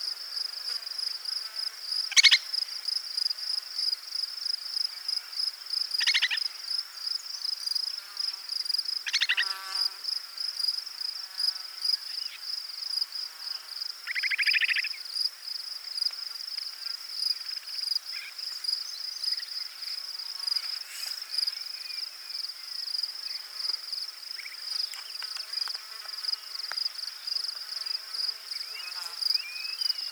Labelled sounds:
Upland Sandpiper (Bartramia longicauda)